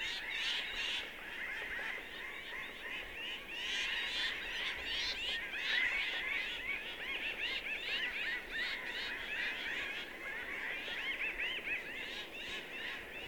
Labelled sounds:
Pinyon Jay (Gymnorhinus cyanocephalus)
- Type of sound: call